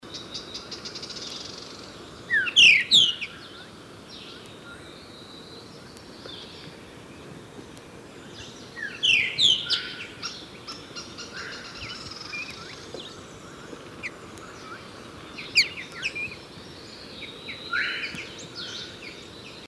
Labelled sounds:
Streaked Saltator (Saltator striatipectus)
- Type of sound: call, song
- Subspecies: flavidicollis
- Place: AM Ecuador Loja: Tambo Negro 10 km E Macará
- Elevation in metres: 650
- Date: 1991-02-05